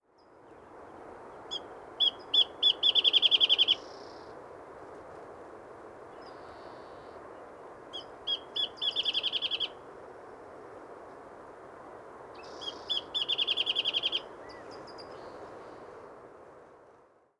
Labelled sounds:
Wrentit (Chamaea fasciata)
- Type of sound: song
- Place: Coon Creek Trail, Montana de Oro State Park, California, United States
- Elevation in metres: 50
- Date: 2016-04-16 7:43
- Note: This Wrentit was uncharacteristically out in the open at eye level less than 10 feet from me, off the trail at the top of a shrub. Area covered in dense vegetation